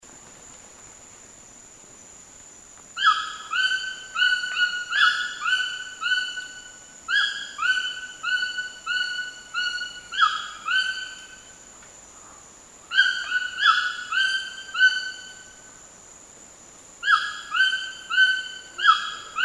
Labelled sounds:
White-throated Toucan (Ramphastos tucanus)
- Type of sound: song
- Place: Bosque de los Primates - Lagunilla / Morelia, Caquetá, Colombia
- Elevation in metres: 260
- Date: 2021-05-09 09:30